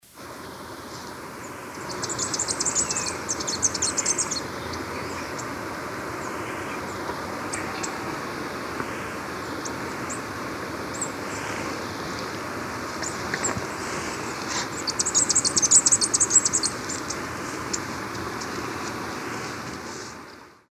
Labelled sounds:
Cinereous Conebill (Conirostrum cinereum)
- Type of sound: song
- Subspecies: fraseri
- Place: Pichincha: Pasochoa, Ecuador
- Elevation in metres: 2800
- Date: 1993-02-26 07:00